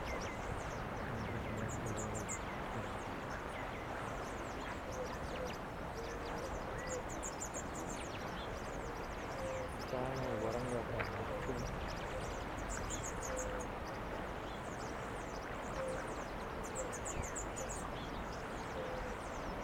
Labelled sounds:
Cinereous Conebill (Conirostrum cinereum)
- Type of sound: song
- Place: Lurín, Provincia de Lima, Lima Region, Peru
- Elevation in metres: 20
- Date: 2017-01-21 10:30
- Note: Recording spliced once to remove interference